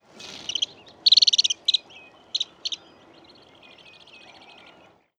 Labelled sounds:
Temminck's Stint (Calidris temminckii)
- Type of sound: flight call
- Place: Långviksskatan, Umeå kommun, Västerbottens län, Sweden
- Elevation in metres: 0
- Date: 2021-05-19 19:00